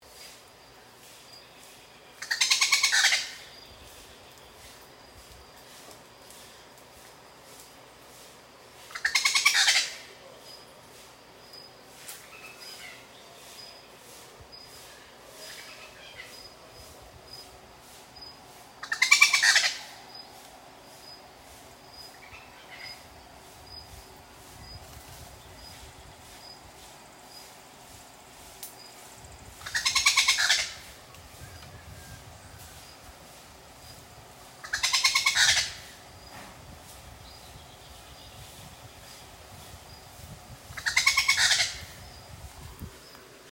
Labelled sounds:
White-necked Crow (Corvus leucognaphalus)
- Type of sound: call
- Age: adult
- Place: Paraiso Caño Hondo, Hato Mayor, Dominican Republic
- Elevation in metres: 20
- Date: 2024-02-02 10:00
- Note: About 10m away in forested hotel grounds